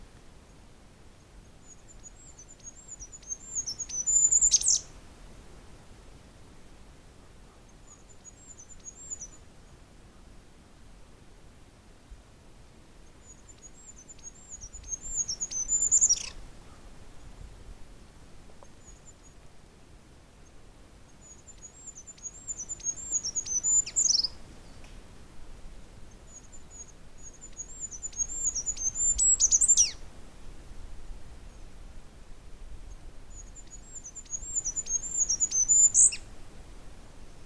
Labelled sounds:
Goldcrest (Regulus regulus)
- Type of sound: song
- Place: Celle Macra, Italy
- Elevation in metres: 1450
- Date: 2010-02-03 12:30